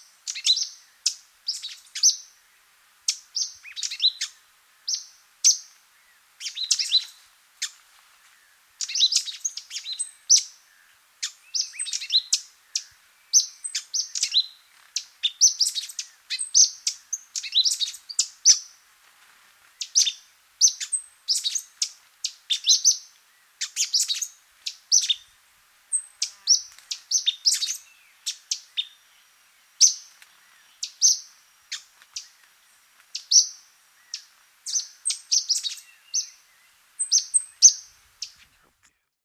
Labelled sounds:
White-vented Euphonia (Euphonia minuta)
- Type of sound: song